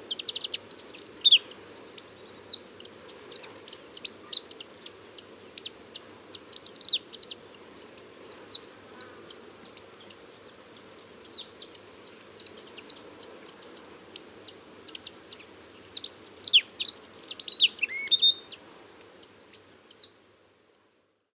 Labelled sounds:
Yellow-rumped Thornbill (Acanthiza chrysorrhoa)